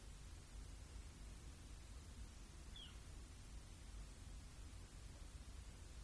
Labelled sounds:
Little Ringed Plover (Charadrius dubius)
- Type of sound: nocturnal flight call
- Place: Region Hannover (near Uetze), Niedersachsen, Germany
- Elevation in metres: 60
- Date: 2021-07-14 23:34